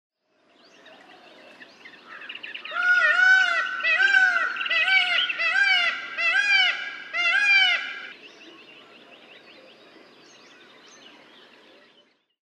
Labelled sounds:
Indian Peafowl (Pavo cristatus)
- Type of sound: call
- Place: Mysore-Ooty Rooad, The Nilgiris County, Tamil Nadu, India
- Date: 2017-04-19 7:45